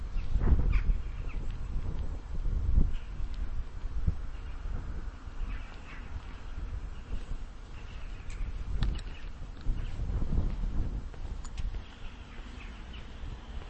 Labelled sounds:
Western Jackdaw (Coloeus monedula)
- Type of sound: call, flight call
- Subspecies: spermologus
- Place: Kęty os. Nad Sołą (near Kęty), Powiat oświęcimski, Małopolskie, Poland
- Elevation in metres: 280
- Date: 2022-02-16 14:20